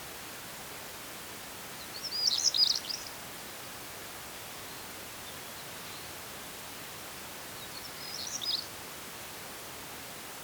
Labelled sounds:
European Stonechat (Saxicola rubicola)
- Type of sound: song